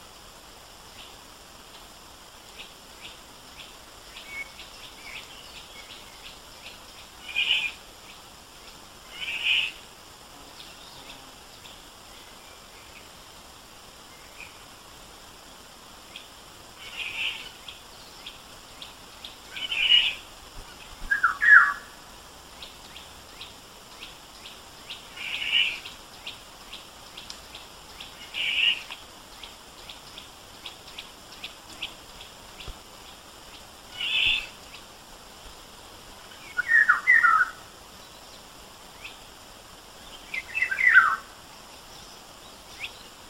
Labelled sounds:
Eurasian Golden Oriole (Oriolus oriolus)
- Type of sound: song